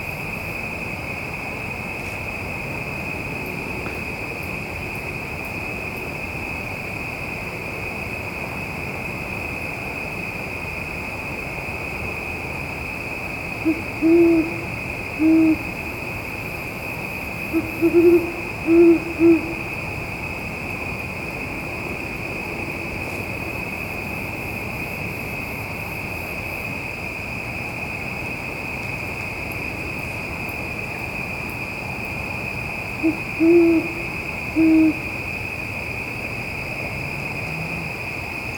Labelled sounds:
Great Horned Owl (Bubo virginianus)
- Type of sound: call